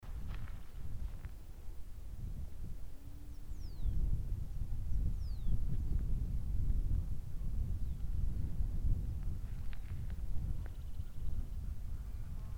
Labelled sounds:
Band-tailed Sierra Finch (Porphyrospiza alaudina)
- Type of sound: song
- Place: A 8 km al NE de Lagunillas, Ruta 7, Jujuy, Argentina
- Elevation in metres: 3500
- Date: 2012-02-13 17:00